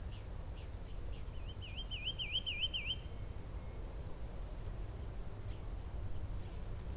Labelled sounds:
Lemon-chested Greenlet (Hylophilus thoracicus)
- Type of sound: song
- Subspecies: thoracicus
- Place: Rio João Mendes, Niterói, Rio de Janeiro, Brazil
- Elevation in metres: 0
- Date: 2020-02-10 07:00